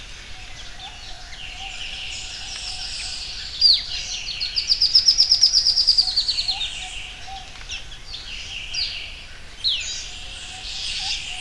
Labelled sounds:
Dot-winged Antwren (Microrhopias quixensis)